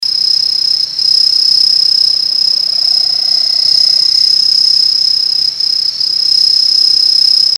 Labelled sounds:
West Peruvian Screech Owl (Megascops roboratus)
- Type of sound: song
- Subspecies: pacificus
- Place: El Oro: El Cubo, Arenillas Ecological Reserve, Ecuador
- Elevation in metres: 30
- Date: 2002-08-04 5:30